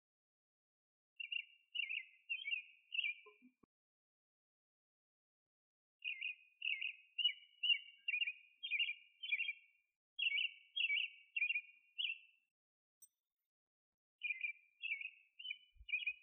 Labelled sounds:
Black-billed Thrush (Turdus ignobilis)
- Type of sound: song